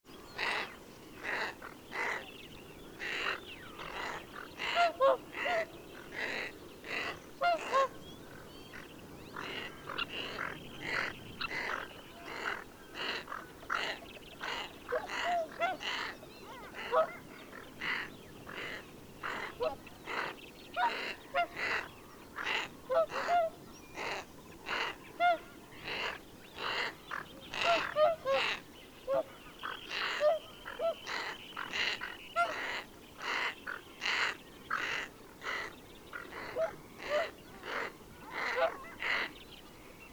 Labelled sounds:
Greater Scaup (Aythya marila)
- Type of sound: Call or alarmcall
- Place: Mývatn, Iceland
- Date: 2011-05-30 06:37